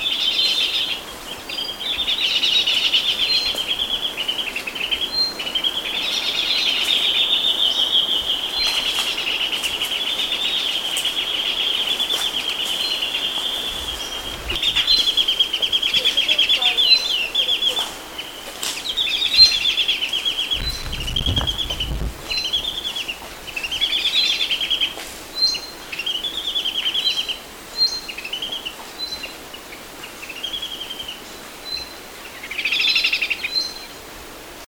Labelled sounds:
Spot-breasted Heleia (Heleia muelleri)
- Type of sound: song